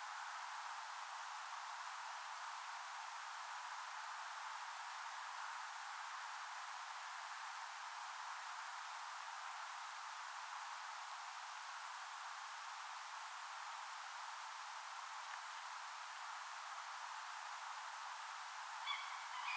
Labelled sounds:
Tawny Owl (Strix aluco)
- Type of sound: call